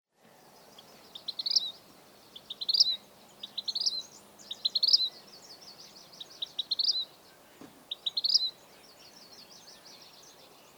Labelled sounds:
Vermilion Flycatcher (Pyrocephalus obscurus)
- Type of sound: song
- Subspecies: flammeus
- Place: Catalina State Park, Pima Co., Arizona, United States
- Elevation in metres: 800
- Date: 2010-04-16 05:50